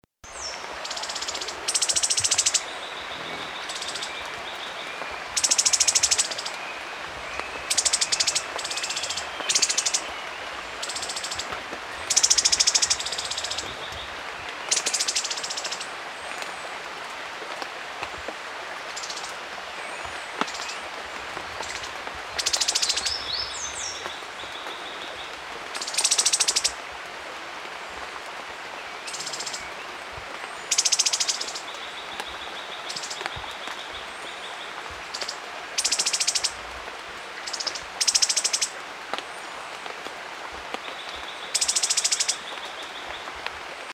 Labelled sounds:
White-bibbed Antbird (Myrmoderus loricatus)
- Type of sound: call
- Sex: male
- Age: adult
- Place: Mata dos Caetés, Vargem Alta-ES, Espírito Santo, Brazil
- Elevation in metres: 950
- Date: 2020-11-27 07:00